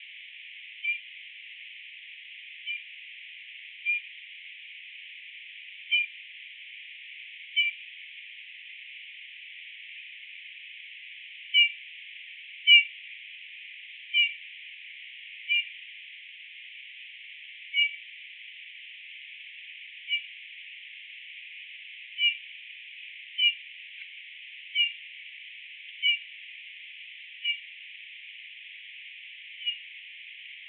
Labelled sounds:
Eurasian Bullfinch (Pyrrhula pyrrhula)
- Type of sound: call
- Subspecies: pyrrhula
- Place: Vijfhoek Diemen, Netherlands
- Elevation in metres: 0
- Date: 2019-11-19 10:30
- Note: another version of a sound I uploaded earlier. with lot of high pass filter and low pass filter. also normalized and filtered (noise reduction)